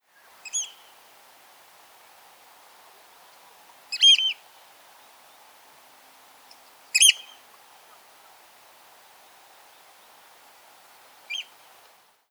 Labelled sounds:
Eurasian Oystercatcher (Haematopus ostralegus)
- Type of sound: flight call
- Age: juvenile
- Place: Noarootsi Parish, Lääne maakond, Estonia
- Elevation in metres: 10
- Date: 2020-09-30 10:00
- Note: HPF only